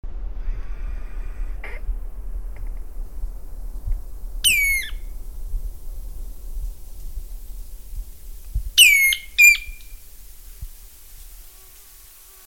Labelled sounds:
Greenish Schiffornis (Schiffornis virescens)
- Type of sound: alarm call
- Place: Estancia Kanguery, PN San Rafael, Paraguay
- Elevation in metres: 300
- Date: 2007-03-19
- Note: bird startled along forest path